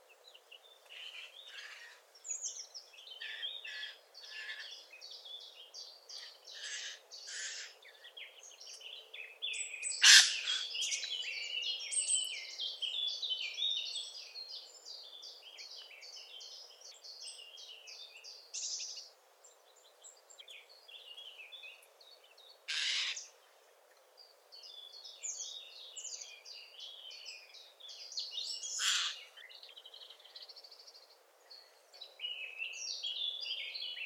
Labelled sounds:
Eurasian Jay (Garrulus glandarius)